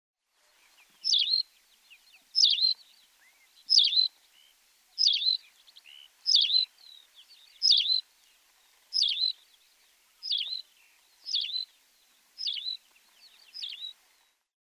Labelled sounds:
Tawny Pipit (Anthus campestris)
- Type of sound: song
- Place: Kegen plains, Kazakhstan
- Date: 2023-05-20 09:00